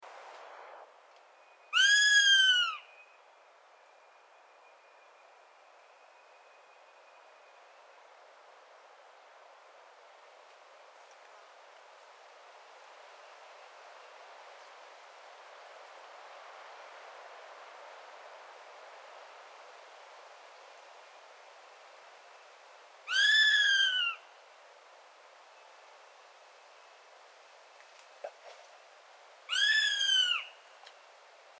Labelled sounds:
Black Sparrowhawk (Accipiter melanoleucus)
- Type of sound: call
- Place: Chisongeli forest, Mulanje, Southern Region, Malawi
- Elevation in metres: 1700
- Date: 2020-12-17 09:30